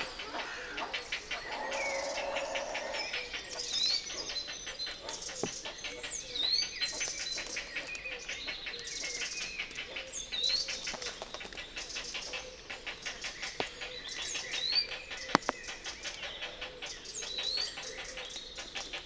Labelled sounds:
Grey Heron (Ardea cinerea)